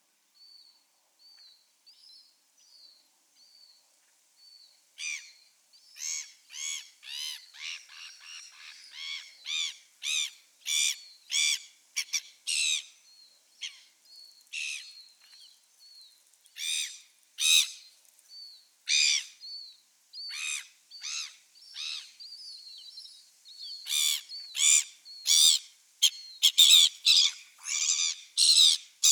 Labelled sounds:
Black-headed Gull (Chroicocephalus ridibundus)
- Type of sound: call
- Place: Hensies, Hainaut, Wallonie, Belgium
- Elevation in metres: 20
- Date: 2017-07-14 11:00